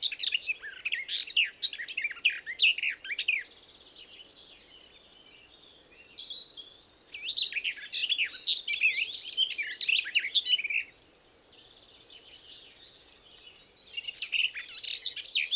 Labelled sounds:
Garden Warbler (Sylvia borin)
- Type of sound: song